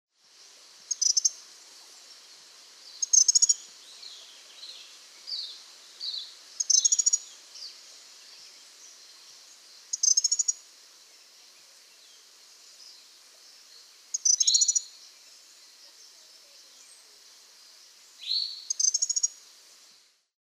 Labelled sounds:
African Dusky Flycatcher (Muscicapa adusta)
- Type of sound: call
- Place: Grootvaderbosch Nature reserve, Western Cape, South Africa
- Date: 2017-09-28 11:00